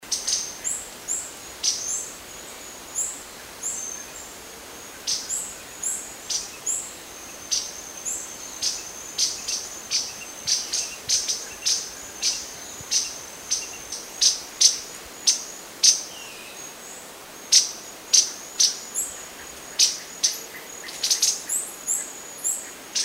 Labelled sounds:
Dusky-faced Tanager (Mitrospingus cassinii)
- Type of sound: call
- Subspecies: cassinii
- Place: Panama Torti, San Francisco Nature Reserve, Panama
- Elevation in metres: 100
- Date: 2009-01-19